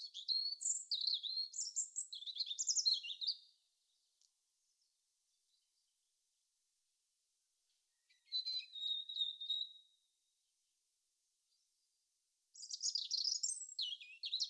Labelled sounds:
European Robin (Erithacus rubecula)
- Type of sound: song